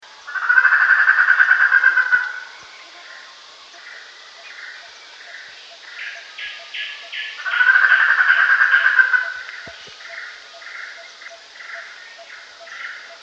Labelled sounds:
Germain's Peacock-Pheasant (Polyplectron germaini)
- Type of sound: song
- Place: Cát Tiên National Park, Vietnam
- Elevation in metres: 140
- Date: 2010-03-03